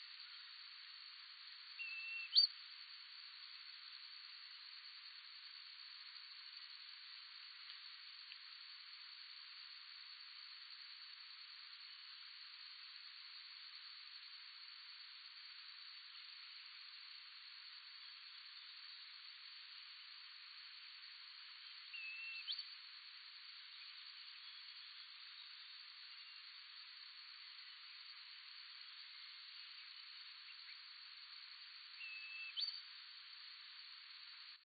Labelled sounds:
Peruvian Tyrannulet (Zimmerius viridiflavus)
- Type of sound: song